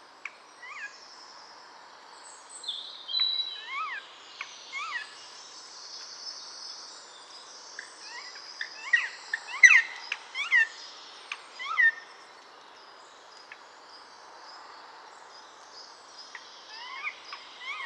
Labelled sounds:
Black Woodpecker (Dryocopus martius)
- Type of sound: call